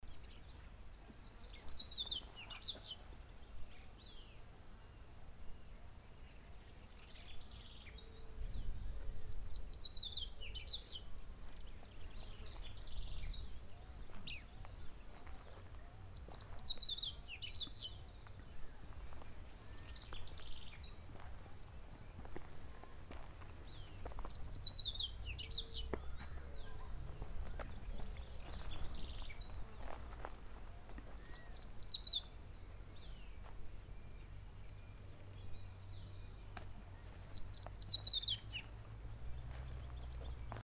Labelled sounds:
Double-collared Seedeater (Sporophila caerulescens)
- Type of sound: song
- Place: Reserva Pedro Luro, Toay, La Pampa, Argentina
- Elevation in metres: 70
- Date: 2011-11-13